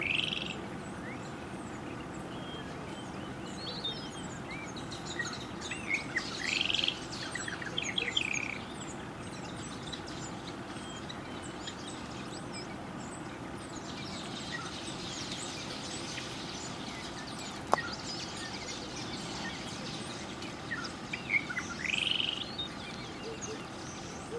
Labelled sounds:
Lesser Swamp Warbler (Acrocephalus gracilirostris)
- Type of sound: call
- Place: Port Alfred, Western District, Eastern Cape, South Africa
- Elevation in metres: 80
- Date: 2014-08-02 08:30
- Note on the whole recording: This was a movie clip recording turning into an MP3. The warbler was in reeds on a river bank and was calling while hopping through the reeds and picking at the water, presumably for insects. Sunny weather conditions